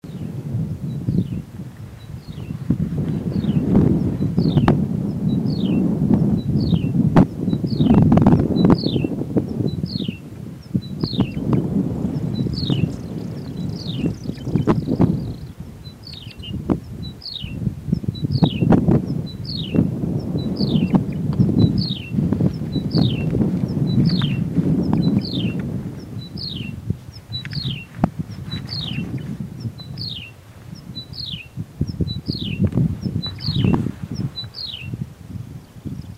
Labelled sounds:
Chirruping Wedgebill (Psophodes cristatus)
- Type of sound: song
- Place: Lyndhurst, South Australia, Australia
- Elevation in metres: 150
- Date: 2015-06-01 07:30
- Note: Singing from a bush along a dry creekbed